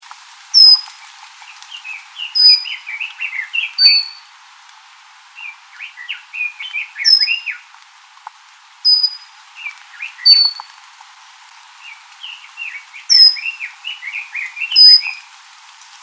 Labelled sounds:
Pygmy Cupwing (Pnoepyga pusilla)
- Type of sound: song
- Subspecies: pusilla
- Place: Mao'er Shan NR, Guilin Shi, Guangxi Zhuangzuzizhiqu, China
- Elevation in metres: 1800
- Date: 2015-06-08 09:00